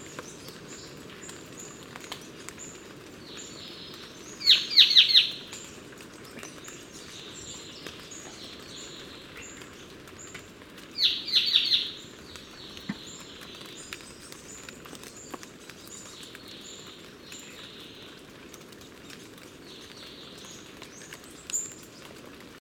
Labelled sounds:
Rufous Scrubbird (Atrichornis rufescens)
- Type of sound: call